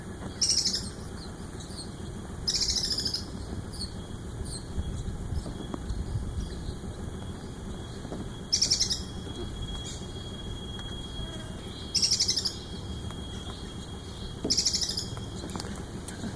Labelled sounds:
Swallow-winged Puffbird (Chelidoptera tenebrosa)
- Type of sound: call
- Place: Cristalino Jungle Lodge, MT, Brazil
- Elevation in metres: 260
- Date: 2017-09-18 11:00